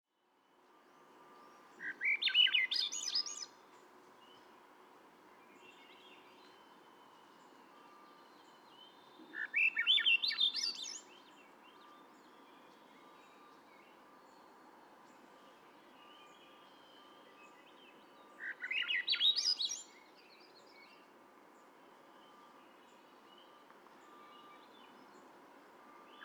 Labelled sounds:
Swainson's Thrush (Catharus ustulatus)
- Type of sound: song
- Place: Kenai NP, Alaska, United States
- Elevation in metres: 1500
- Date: 2017-06-18 08:19